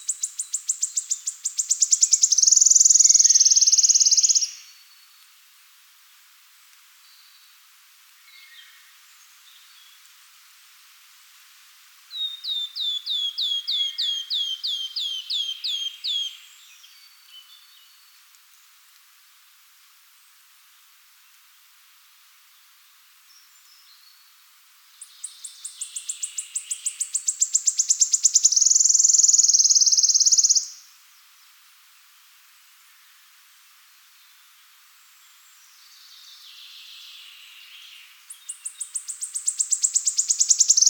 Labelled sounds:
Wood Warbler (Phylloscopus sibilatrix)
- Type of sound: song